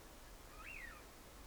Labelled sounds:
Eurasian Wigeon (Mareca penelope)
- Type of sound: nocturnal flight call
- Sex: male
- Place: Minnertsga, Waadhoeke, Friesland, Netherlands
- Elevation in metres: 0
- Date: 2021-09-19 02:00